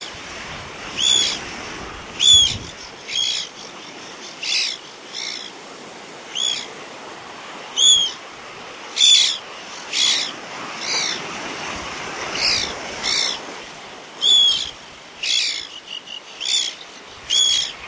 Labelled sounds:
Least Auklet (Aethia pusilla)
- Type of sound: call
- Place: St. Paul Island, Alaska, United States
- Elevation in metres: 20
- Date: 2012-06-20 16:39
- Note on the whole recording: Calls given while perched on a cliff face